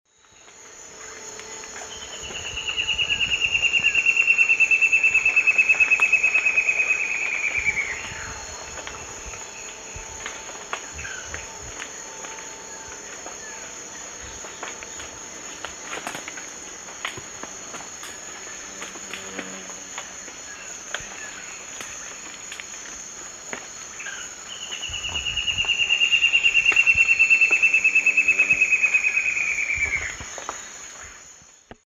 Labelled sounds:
White-browed Antbird (Myrmoborus leucophrys)
- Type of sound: song
- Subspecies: leucophrys
- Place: Pastaza: Kapawi area, left bank Río Pastaza, Ecuador
- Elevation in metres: 250